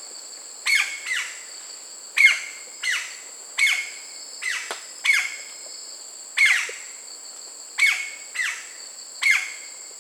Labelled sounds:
White-bellied Woodpecker (Dryocopus javensis)
- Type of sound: call